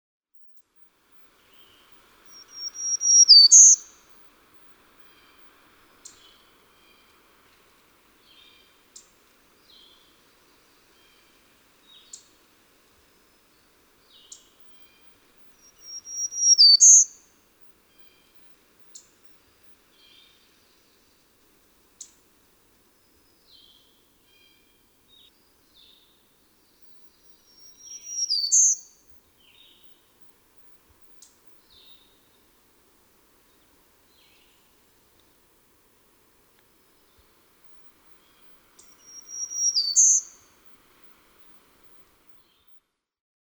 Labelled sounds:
Black-throated Green Warbler (Setophaga virens)
- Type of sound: song
- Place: Red Spruce Knob, Pocohantas Co., West Virginia, United States
- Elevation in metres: 1423
- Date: 2010-05-04 7:00